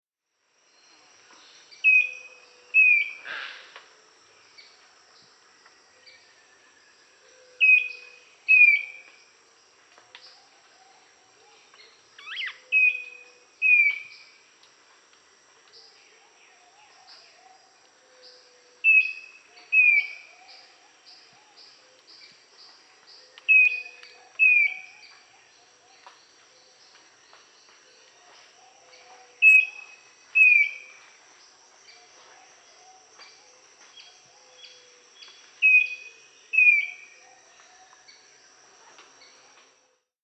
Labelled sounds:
Chestnut-backed Antbird (Poliocrania exsul)
- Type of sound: song
- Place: Esquinas lodge, Piedras Blancas NP, Puntarenas, Costa Rica
- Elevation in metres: 100
- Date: 2010-03-20 07:15
- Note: (Background: Short-billed Pigeon, Ochre-bellied Flycatcher)